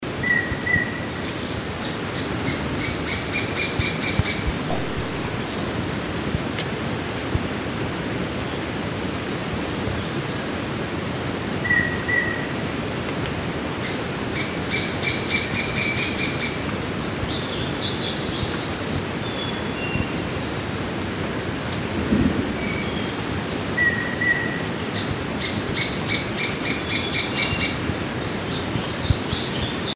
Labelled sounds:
Uniform Treehunter (Thripadectes ignobilis)
- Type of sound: song
- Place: El Oro: Reserva Buenaventura 9 km WNW Piñas, Ecuador
- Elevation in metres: 900
- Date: 1990-09-26